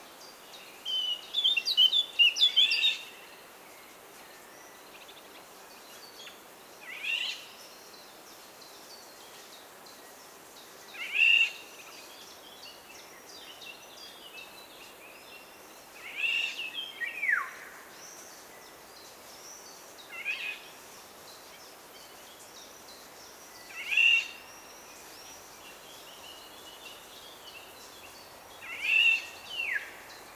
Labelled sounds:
Eurasian Golden Oriole (Oriolus oriolus)
- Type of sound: call
- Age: adult
- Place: Dubrava, Brescki rajon, Brest Region, Belarus
- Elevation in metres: 160
- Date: 2023-07-03 18:00